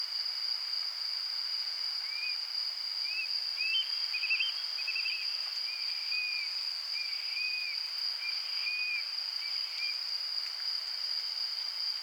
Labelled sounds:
Eurasian Stone-curlew (Burhinus oedicnemus)
- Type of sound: call
- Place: Formentera (near Platja de Migjorn), Illes Balears, Illes Balears, Spain
- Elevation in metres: 10
- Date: 2022-07-18 05:28